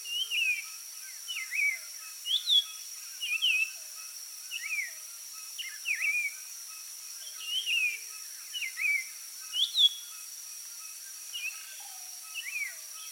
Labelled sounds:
Buff-throated Saltator (Saltator maximus)
- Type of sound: song